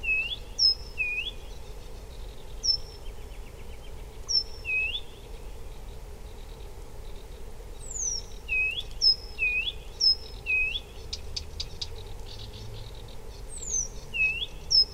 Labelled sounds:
Blyth's Reed Warbler (Acrocephalus dumetorum)